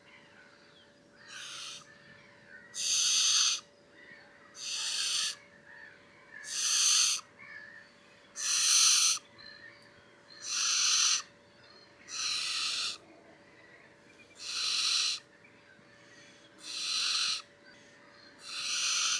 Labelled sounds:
Western Barn Owl (Tyto alba)
- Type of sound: begging call, hatchling or nestling
- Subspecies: alba
- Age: nestling
- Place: Ireland (near Crumlin), Antrim And Newtownabbey, Northern Ireland, Ireland
- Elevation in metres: 80
- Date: 2019-07-15 22:30
- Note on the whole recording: Barn owl owlet food begging call and build up to a food delivery. Some filtering used to remove noise from local airport but no shortening of calls. Recording made at the nest site in an old abandoned farm building. Three owlets of about 40 weeks, sex unknown food begging calls to both adult parent birds. Recording equipment : Telinga Parabolic mic and Sony D100 recorder